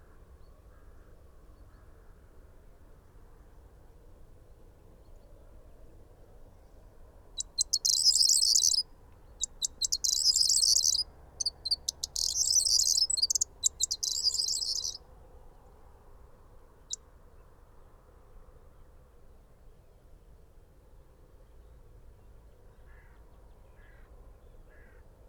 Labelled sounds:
Corn Bunting (Emberiza calandra)
- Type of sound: song